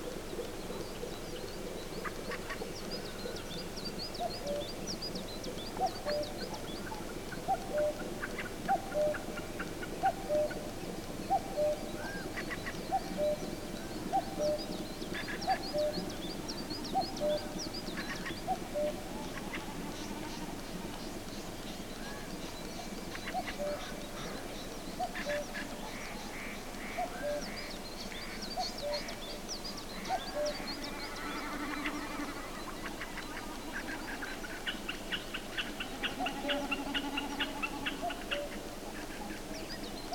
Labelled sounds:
Common Snipe (Gallinago gallinago)